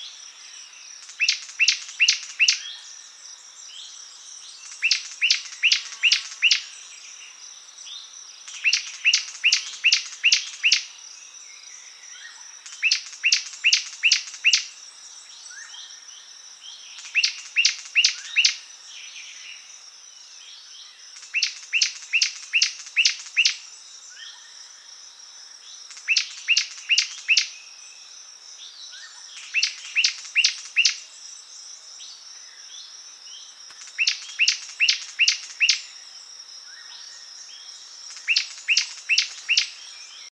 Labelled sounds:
Green-backed Camaroptera (Camaroptera brachyura)
- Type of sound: song